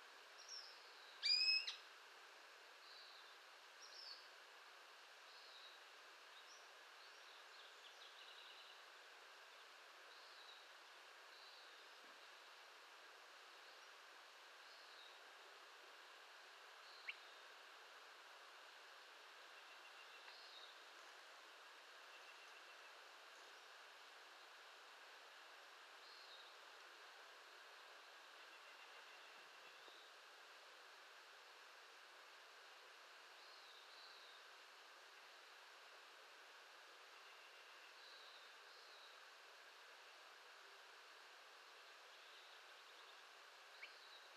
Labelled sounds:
Eared Quetzal (Euptilotis neoxenus)